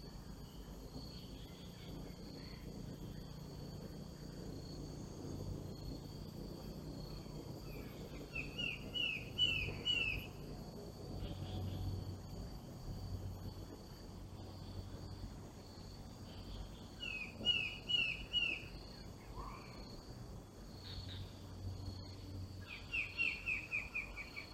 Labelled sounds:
Checker-throated Woodpecker (Chrysophlegma mentale)